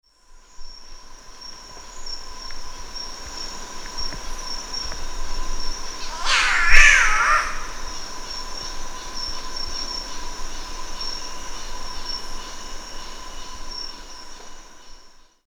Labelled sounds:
Spotted Catbird (Ailuroedus maculosus)
- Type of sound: song
- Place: Speewah, Mareeba Shire, Queensland, Australia
- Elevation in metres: 460
- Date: 2012-09-29 08:00